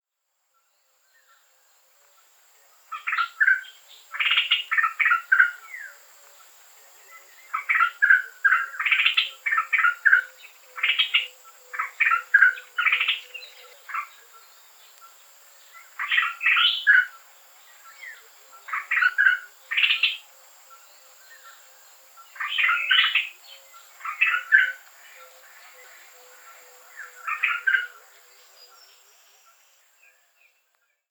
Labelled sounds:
Little Greenbul (Eurillas virens)
- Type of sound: song
- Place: Farasuto Forest, Gambia
- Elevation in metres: 10
- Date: 2018-10-20 09:16